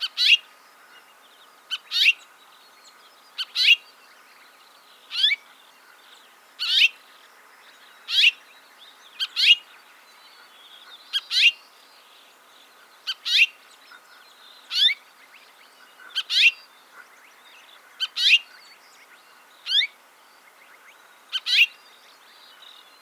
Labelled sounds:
House Finch (Haemorhous mexicanus)
- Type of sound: call